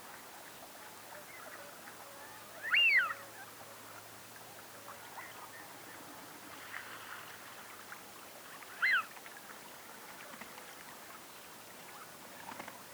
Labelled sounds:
Eurasian Wigeon (Mareca penelope)
- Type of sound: call